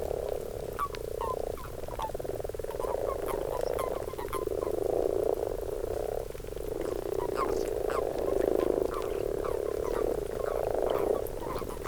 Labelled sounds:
Common Frog (Rana temporaria)
- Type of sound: advertisement call